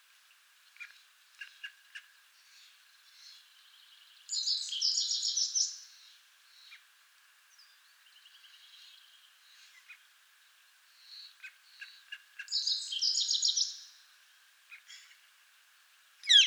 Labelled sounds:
Rufous-crowned Sparrow (Aimophila ruficeps)
- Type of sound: song